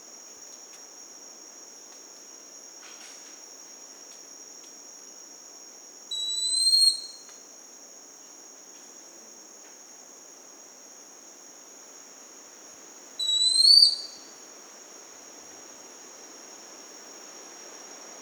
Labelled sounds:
Semiplumbeous Hawk (Leucopternis semiplumbeus)
- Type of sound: call